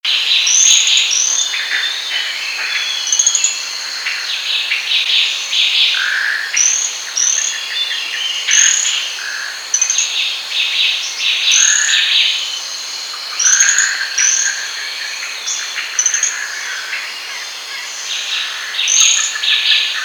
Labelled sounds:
Evergreen Forest Warbler (Bradypterus lopezi)
- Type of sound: song
- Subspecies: usambarae
- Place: Nyumbanitu, Udzungwa Mts, Iringa Region, Tanzania
- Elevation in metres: 1720
- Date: 1992-03-22 06:24